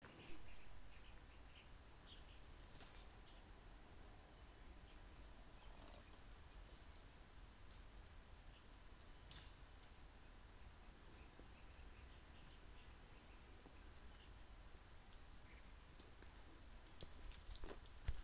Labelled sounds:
Spotted Elachura (Elachura formosa)
- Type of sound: song
- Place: Fuzhou, Fujian, China
- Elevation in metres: 220
- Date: 2023-01-20 08:36